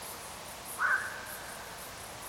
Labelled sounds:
Black-crowned Night Heron (Nycticorax nycticorax)
- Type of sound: nocturnal flight call
- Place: Cours Vertes (near Raizeux), Yvelines, Île-de-France, France
- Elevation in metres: 130
- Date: 2022-08-04 03:30